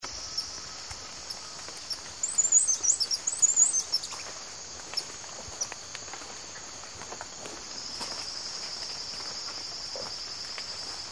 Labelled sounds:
Straight-billed Hermit (Phaethornis bourcieri)
- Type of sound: song
- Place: Sacha Lodge, Sucumbios, Ecuador
- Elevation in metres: 250
- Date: 2012-02-08 07:45
- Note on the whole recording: Natural lekking song from a bird sitting about 2m up in moderate understory while fanning and vertically wagging tail